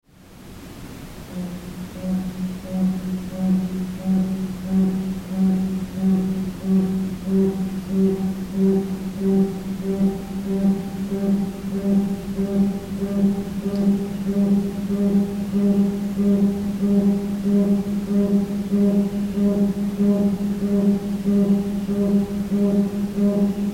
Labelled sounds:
Japanese Scops Owl (Otus semitorques)
- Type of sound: call
- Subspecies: pryeri
- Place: Okinawa-shi, Okinawa-ken, Japan
- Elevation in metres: 90
- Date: 2016-04-21 05:00